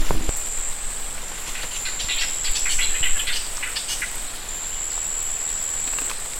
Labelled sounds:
Stripe-backed Wren (Campylorhynchus nuchalis)
- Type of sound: song
- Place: Santuario de fauna y flora los Colorados, San Juán Nepomuceno, Bolívar, Colombia
- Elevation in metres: 260
- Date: 2017-08-06 06:30
- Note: same small familiar group as XC382480